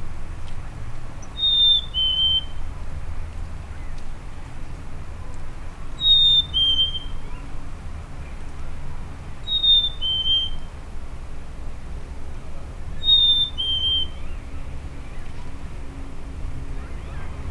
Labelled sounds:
Black-capped Chickadee (Poecile atricapillus)
- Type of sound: song